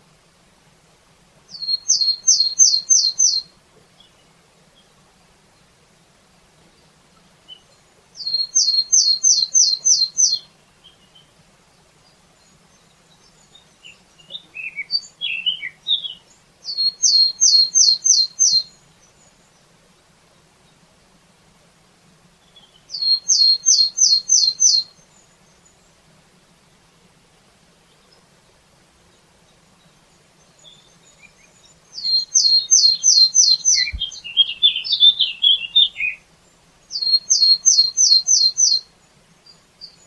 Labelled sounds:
Willow Tit (Poecile montanus)
- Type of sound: song